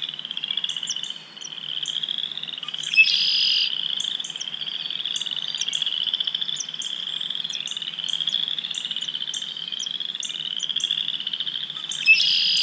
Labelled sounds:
Red-winged Blackbird (Agelaius phoeniceus)